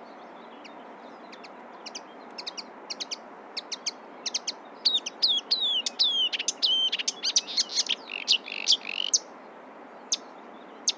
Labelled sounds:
Marsh Warbler (Acrocephalus palustris)
- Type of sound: song